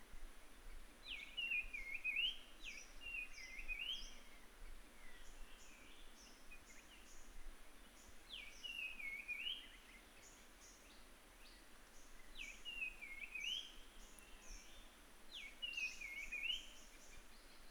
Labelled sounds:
Brown-cheeked Fulvetta (Alcippe poioicephala)
- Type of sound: song
- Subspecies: haringtoniae
- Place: Mae Surin Waterfall NP, Mae Hong Son, Thailand
- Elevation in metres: 1100
- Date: 2018-11-21 12:17